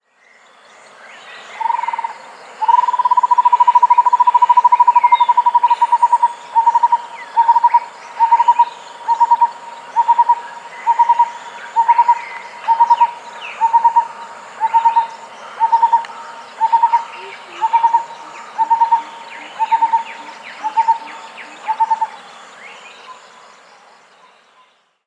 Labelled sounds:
Lineated Barbet (Psilopogon lineatus)
- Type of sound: song
- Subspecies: hodgsoni
- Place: Pha Chang Park, Wiang Chai District, Chiang Rai, Thailand
- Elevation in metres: 400
- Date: 2024-04-18 07:48